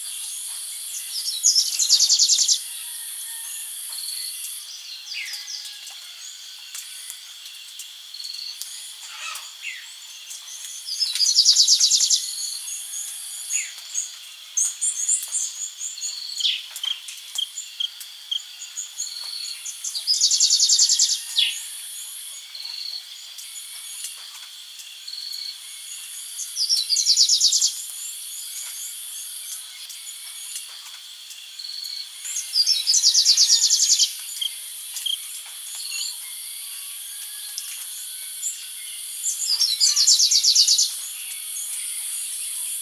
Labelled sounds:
Variable Sunbird (Cinnyris venustus)
- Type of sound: song
- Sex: male
- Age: adult
- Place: Iringa, Iringa Urban, Iringa Region, Tanzania
- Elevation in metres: 1600
- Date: 2018-12-22 07:00